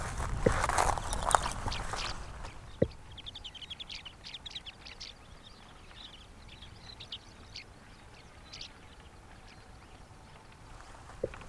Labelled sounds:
Mongolian Short-toed Lark (Calandrella dukhunensis)
- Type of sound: call, flight call
- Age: adult
- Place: Sreenagar Upazila (near Kabutorkhola), Munshiganj District, Dhaka Division, Bangladesh
- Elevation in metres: 0
- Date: 2024-03-23 11:30
- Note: Identified from photos